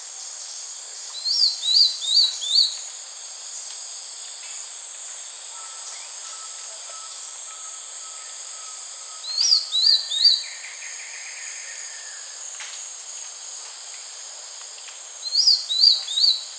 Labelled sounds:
Rio Suno Antwren (Myrmotherula sunensis)
- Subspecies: sunensis
- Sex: male
- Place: Parque Nacional Yasuní, Orellana, Ecuador
- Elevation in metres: 240
- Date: 2019-07-05 09:00
- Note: same ind. as XC484509, probably a territorial male